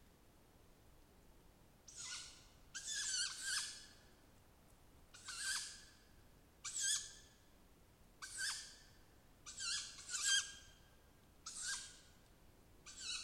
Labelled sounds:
Tawny Owl (Strix aluco)
- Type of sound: begging call